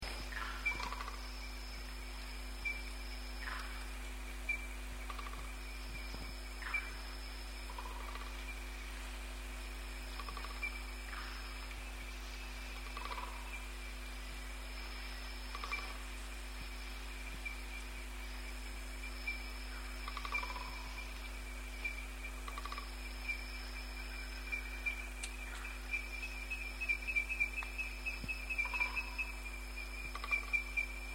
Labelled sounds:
Fire-bellied Woodpecker (Chloropicus pyrrhogaster)
- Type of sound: drumming
- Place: Tiwai Island, Sierra Leone
- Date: 2006-12-05
- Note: louder drums by female, softer presumably by male, not seen